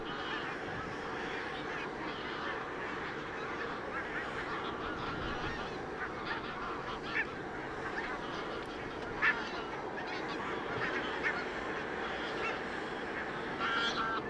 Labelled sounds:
Barnacle Goose (Branta leucopsis)
- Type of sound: flight call
- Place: Getteröns Naturcenter, Varberg Halland, Sweden
- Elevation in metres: 0
- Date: 2023-09-05 07:00